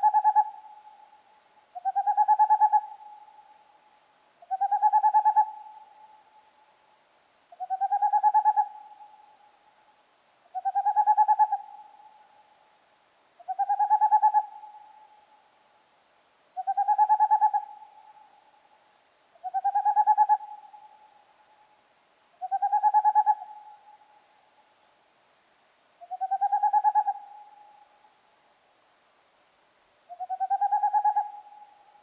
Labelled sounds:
Boreal Owl (Aegolius funereus)
- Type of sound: song